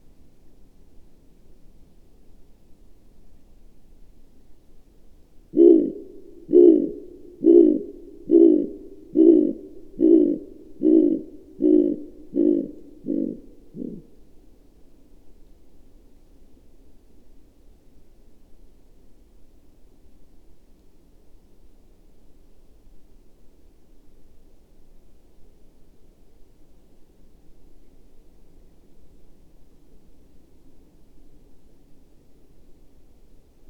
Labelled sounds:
Great Grey Owl (Strix nebulosa)
- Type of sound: song